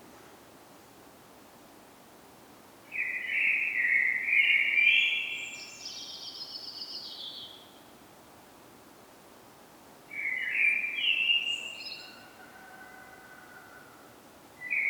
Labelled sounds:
Common Blackbird (Turdus merula)
- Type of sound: song